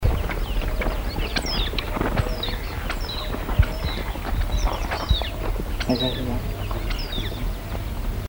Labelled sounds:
Groove-billed Ani (Crotophaga sulcirostris)
- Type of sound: Alarm call
- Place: Colombia Sabana Grande (aprox 20 km al W de la ciudad de Riohacha), Municipio Riohacha, La Guajira, Colombia
- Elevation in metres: 3
- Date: 2000-11-01